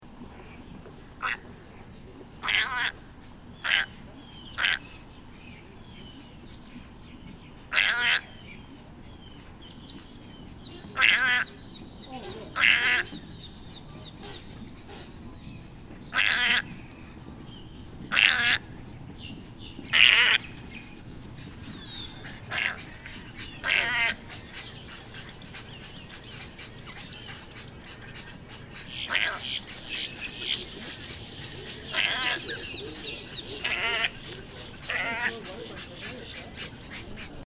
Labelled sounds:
Tricolored Heron (Egretta tricolor)
- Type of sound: call
- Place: Wakodahatchee Wetlands, Palm Beach Co., Florida, United States
- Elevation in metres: 3
- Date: 2012-05-20 14:00
- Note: natural vocalization; calls from an adult bird perched on a boardwalk railing near an active colony